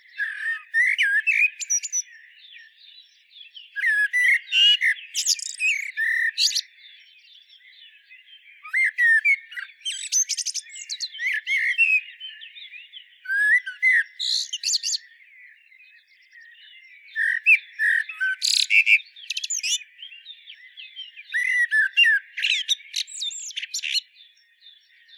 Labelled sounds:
Common Blackbird (Turdus merula)
- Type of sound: song